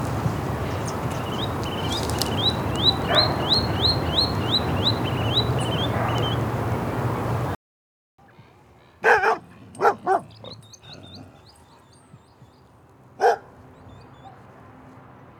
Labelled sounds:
Spotted Sandpiper (Actitis macularius)
- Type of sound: alarm call, song
- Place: Parque metropolitano Simón Bolívar, Bogotá, Cundinamarca, Colombia
- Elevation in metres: 2600
- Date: 2020-10-17 10:49